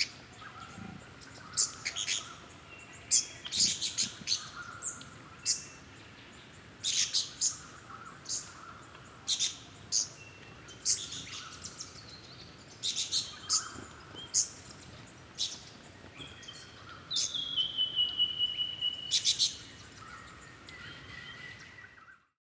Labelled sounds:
Inland Thornbill (Acanthiza apicalis)
- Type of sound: call